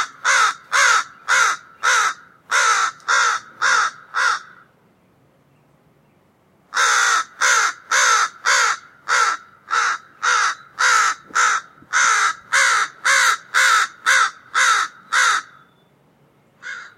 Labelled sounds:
American Crow (Corvus brachyrhynchos)
- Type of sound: call